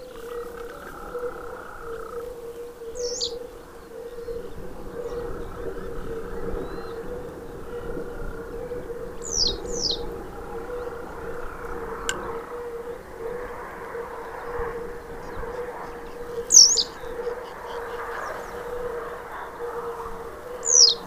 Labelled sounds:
Western Yellow Wagtail (Motacilla flava)
- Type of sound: song